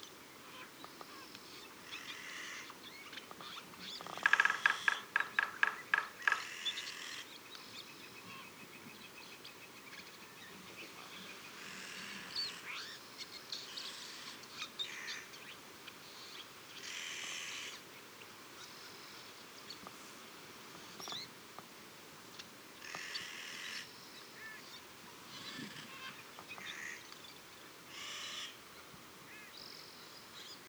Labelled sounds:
Clark's Nutcracker (Nucifraga columbiana)
- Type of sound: song